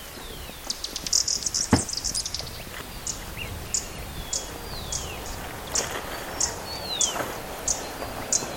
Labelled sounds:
Sparkling Violetear (Colibri coruscans)
- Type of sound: call, song
- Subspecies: coruscans
- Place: San Pablo Province, Cajamarca, Peru
- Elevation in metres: 2600
- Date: 2014-05-17 11:00